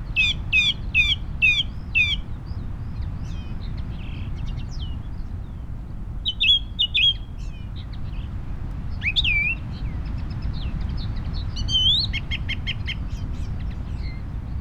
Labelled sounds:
Song Thrush (Turdus philomelos)
- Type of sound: song